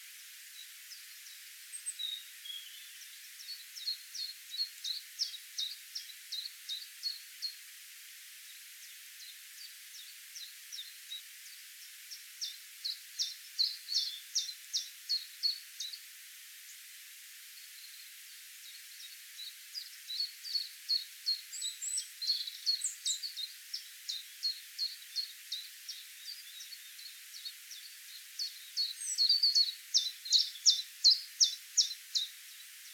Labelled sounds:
Common Chiffchaff (Phylloscopus collybita)
- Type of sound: song